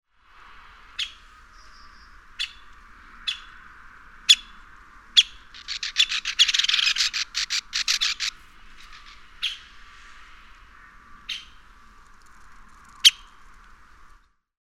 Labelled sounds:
Syrian Woodpecker (Dendrocopos syriacus)
- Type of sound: alarm call
- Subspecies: syriacus
- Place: Lehnice, Dunajská Streda, Trnavský kraj, Slovakia
- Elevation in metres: 120
- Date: 2020-02-17 10:30